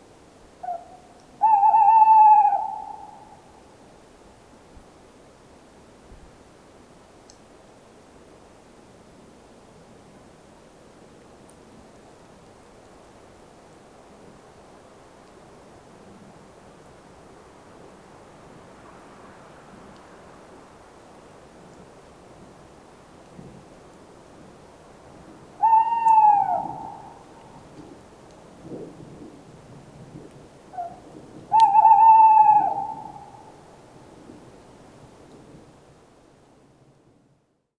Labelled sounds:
Tawny Owl (Strix aluco)